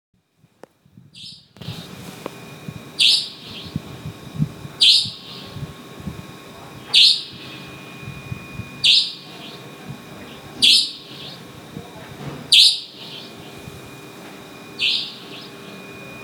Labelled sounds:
Savanna Nightjar (Caprimulgus affinis)
- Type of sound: alarm call
- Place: Gordhan Vilas Rural, Udaipur, Rajasthan, India
- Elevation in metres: 600
- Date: 2019-02-14 19:30
- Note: Recording was made using iPhone 6 and has been uploaded without any editing or cleaning up. The recording has the call of the closest bird followed by the duetting call of a second bird (low) that was at a distance